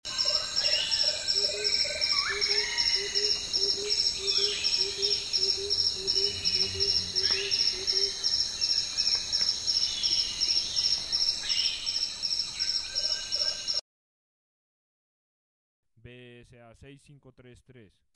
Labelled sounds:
Gilded Barbet (Capito auratus)